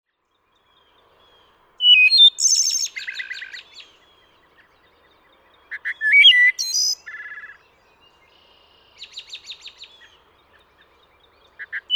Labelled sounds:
Wood Thrush (Hylocichla mustelina)
- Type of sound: song
- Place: Elsen's Hill, DuPage County, Illinois, United States
- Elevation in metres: 240
- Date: 2020-05-24 07:09